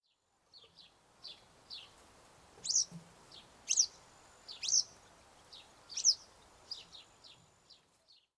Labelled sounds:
Western Yellow Wagtail (Motacilla flava)
- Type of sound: call
- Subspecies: cinereocapilla
- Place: Sentina Natural Regional Reserve, San Benedetto del Tronto, AP, Italy
- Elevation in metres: 0
- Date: 2019-04-01 14:00